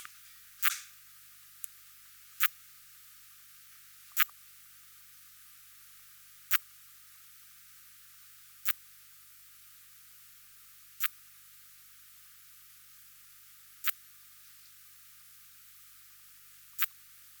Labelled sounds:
Sickle-bearing Bush-cricket (Phaneroptera falcata)
- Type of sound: calling song
- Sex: male
- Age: adult
- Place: Elsass, Pont d' Aspach bei Mulhouse, France
- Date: 1980-09-26
- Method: studio recording
- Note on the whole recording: Filename: pnfa8009.wav; tape no.: U20/80r; oder CH0705; 1 Vers, Knisterlaute und Einzelsilben